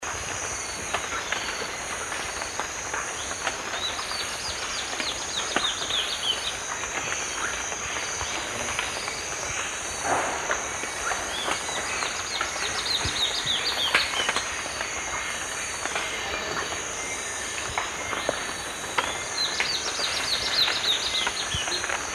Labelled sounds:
Spot-backed Antbird (Hylophylax naevius)
- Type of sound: song
- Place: Pastaza: Kapawi area, left bank Río Pastaza, Ecuador
- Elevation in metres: 210
- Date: 1996-10-25 06:00